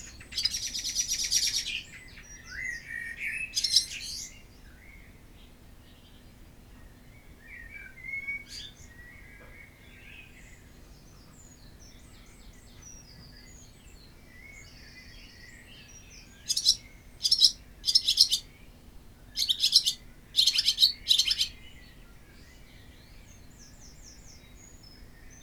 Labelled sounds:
Barn Swallow (Hirundo rustica)
- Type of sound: song